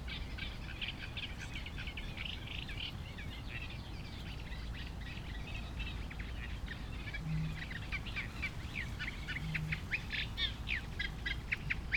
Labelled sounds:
Eurasian Reed Warbler (Acrocephalus scirpaceus)
- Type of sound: song